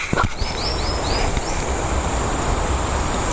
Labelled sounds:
White-lored Tyrannulet (Ornithion inerme)
- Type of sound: song
- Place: Mata do Estado, São Vicente Férrer, Pernambuco, Brazil
- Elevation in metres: 500
- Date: 2012-02-05 11:58